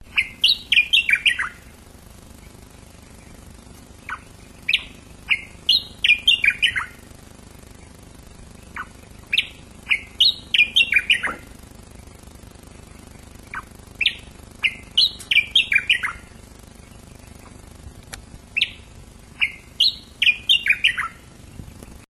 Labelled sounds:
Sakhalin Grasshopper Warbler (Helopsaltes amnicola)
- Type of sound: song
- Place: Nemuro City Meiji Park, Hokkaido, Japan
- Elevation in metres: 20
- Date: 2013-06-12 05:00